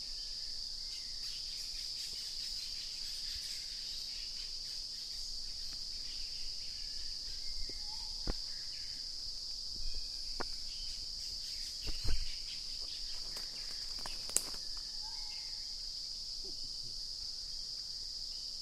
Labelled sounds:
Gola Malimbe (Malimbus ballmanni)
- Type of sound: song
- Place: Kailahun, Eastern Province, Sierra Leone
- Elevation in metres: 320
- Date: 2016-03-11 09:00
- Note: Birds watched close to nest. Very typical weaver-like song. Location approximate. Within Gola Rainforest National Park